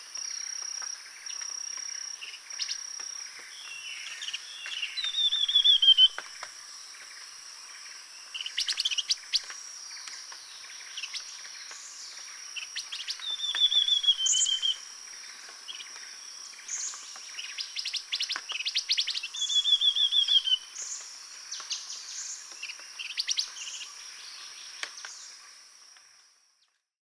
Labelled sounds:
Scaly-crowned Babbler (Malacopteron cinereum)
- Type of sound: call